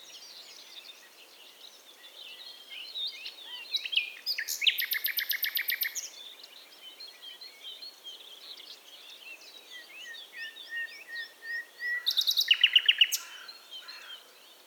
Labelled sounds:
Common Nightingale (Luscinia megarhynchos)
- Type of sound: song